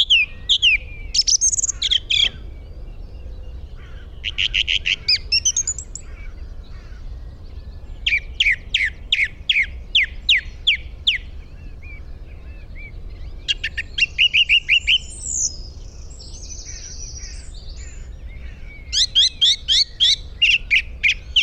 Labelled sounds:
Song Thrush (Turdus philomelos)
- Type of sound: song